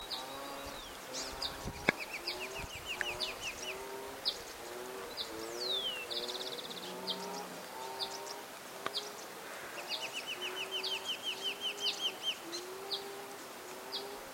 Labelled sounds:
Yellow-cheeked Becard (Pachyramphus xanthogenys)
- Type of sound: song
- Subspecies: xanthogenys
- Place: Sucumbíos, Ecuador
- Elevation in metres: 1900
- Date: 2015-09-27 09:15
- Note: In a scrubby pasture with scattered trees. At 1900 m it is a bit higher than stated in fieldguides for the species. A documentation recording